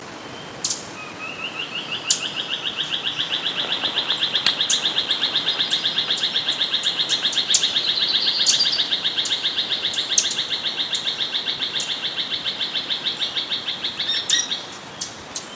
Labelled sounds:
Merida Tapaculo (Scytalopus meridanus)
- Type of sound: song
- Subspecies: fuscicauda
- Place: Dinira National Park, Lara, Venezuela
- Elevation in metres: 2400
- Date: 2000-07-23 08:00
- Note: ID certainty 100%. (Archiv. tape 111 side B track 16 seq. A)